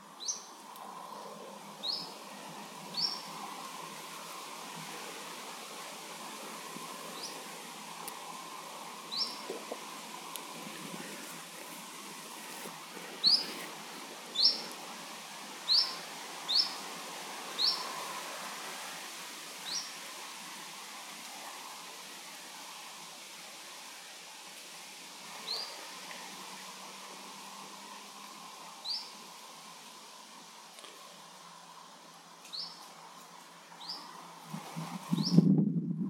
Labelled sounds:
Common Chiffchaff (Phylloscopus collybita)
- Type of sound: call
- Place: Bobingen / Schwettinger -in Bayern, Germany
- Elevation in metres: 516
- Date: 2018-10-02